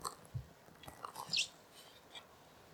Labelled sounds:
Pallas's Leaf Warbler (Phylloscopus proregulus)
- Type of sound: call
- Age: juvenile
- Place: Blåvand, Varde Municipality, Region of Southern Denmark, Denmark
- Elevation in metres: 10
- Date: 2022-11-13 09:00
- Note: The bird was ringed. It called when it was released